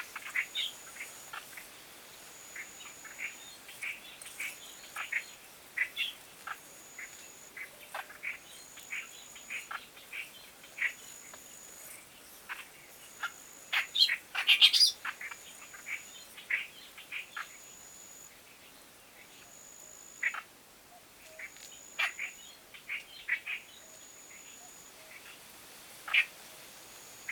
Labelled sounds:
Clamorous Reed Warbler (Acrocephalus stentoreus)
- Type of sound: song